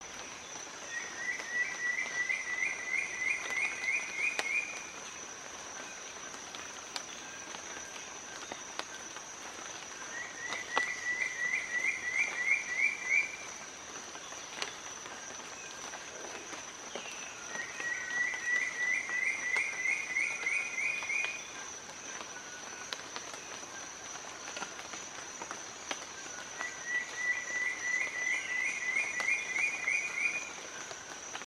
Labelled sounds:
Fulvous Antshrike (Frederickena fulva)
- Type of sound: song
- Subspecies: fulva
- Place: Finca Larandia, Vereda Peneya, Puerto Asís, Putumayo, Colombia
- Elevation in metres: 280
- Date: 2018-06-10 08:30